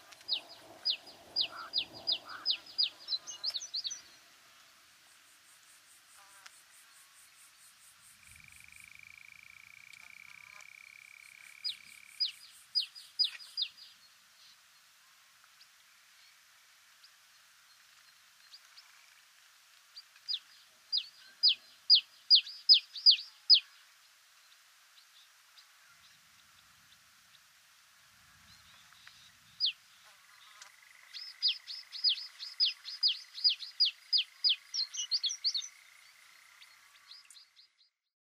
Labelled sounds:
Malachite Sunbird (Nectarinia famosa)
- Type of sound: song